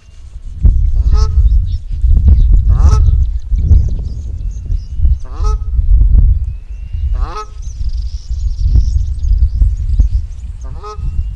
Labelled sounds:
South African Shelduck (Tadorna cana)
- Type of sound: call